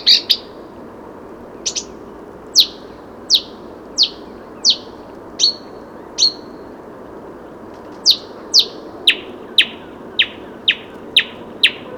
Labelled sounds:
Marsh Warbler (Acrocephalus palustris)
- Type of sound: song